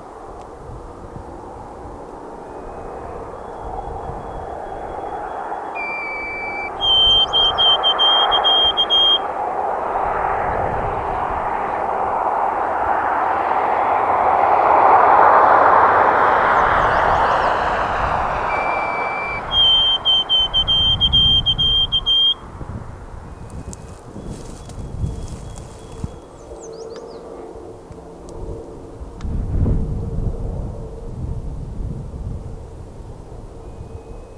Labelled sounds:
White-throated Sparrow (Zonotrichia albicollis)
- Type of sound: song